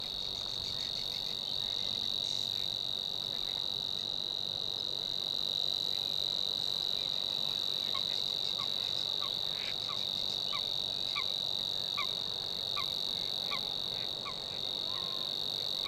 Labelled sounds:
Savi's Warbler (Locustella luscinioides)
- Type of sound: song
- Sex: male
- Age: adult
- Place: Arrondissement de Lorient (near Plouhinec), Morbihan, Bretagne, France
- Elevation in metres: 0
- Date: 2023-04-05 19:43